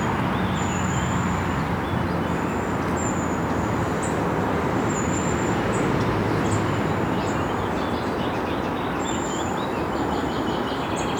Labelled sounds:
Long-tailed Tit (Aegithalos caudatus)
- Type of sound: call